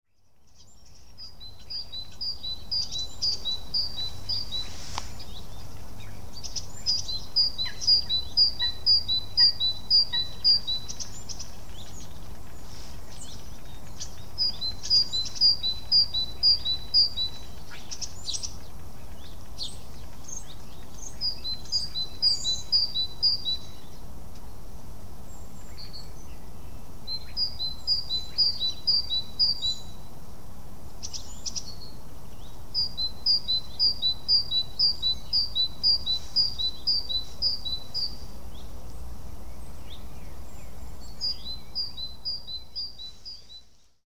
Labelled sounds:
Great Tit (Parus major)
- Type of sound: song
- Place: Heikkilä, Kirkkonummi, Uusimaa, Finland
- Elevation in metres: 40
- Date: 2014-03-27 17:37